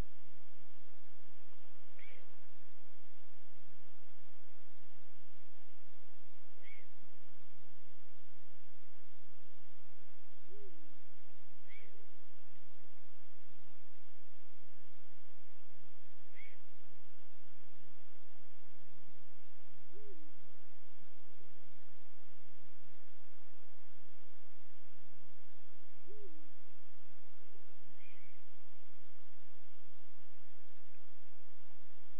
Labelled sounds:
Eurasian Eagle-Owl (Bubo bubo)